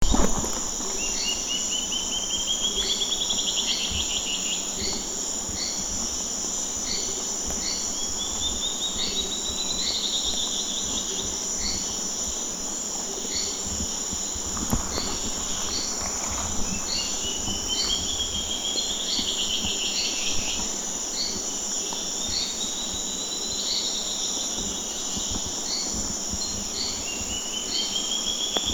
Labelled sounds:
Band-tailed Antbird (Hypocnemoides maculicauda)
- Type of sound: song
- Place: Cujubim, Rondônia, Brazil
- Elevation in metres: 110
- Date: 2014-11-28 06:00
- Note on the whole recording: FCF1250 - Fonoteca Casa da Floresta